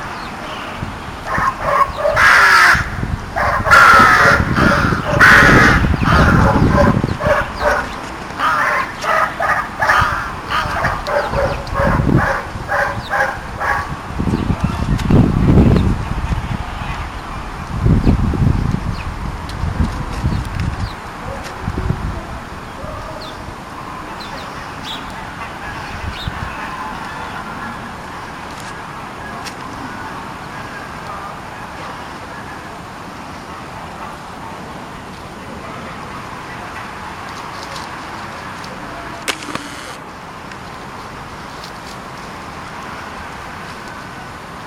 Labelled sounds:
House Sparrow (Passer domesticus)
- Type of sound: call